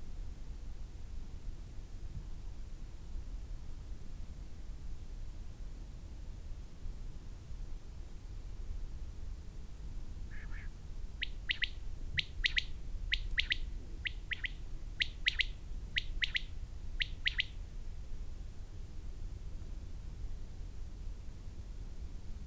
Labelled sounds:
Common Quail (Coturnix coturnix)
- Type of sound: song